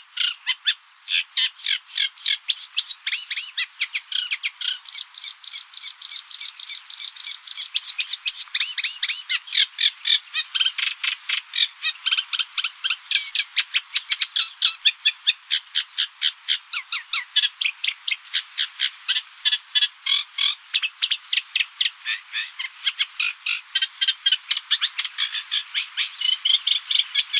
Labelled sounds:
Eurasian Reed Warbler (Acrocephalus scirpaceus)
- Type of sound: song